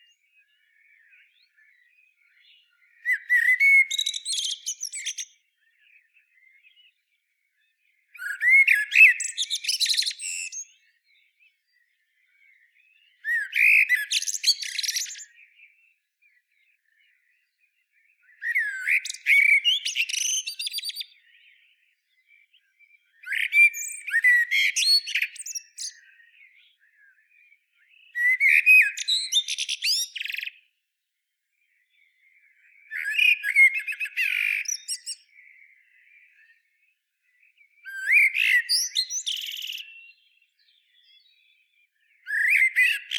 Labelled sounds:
Common Blackbird (Turdus merula)
- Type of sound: song